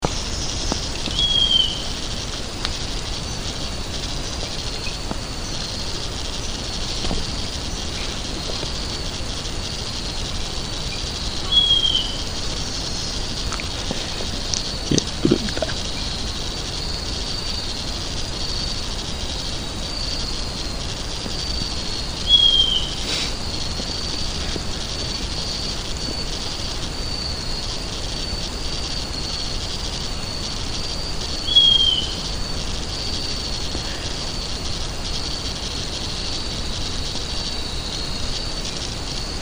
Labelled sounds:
Scallop-breasted Antpitta (Grallaricula loricata)
- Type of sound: song
- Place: Tierra Amarilla, Sierra de Aroa, Bruzual, Yaracuy, Venezuela
- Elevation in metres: 1500
- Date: 2017-04-11 18:07
- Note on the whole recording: Interior del bosque nublado, sin presencia de brisa ni precipitación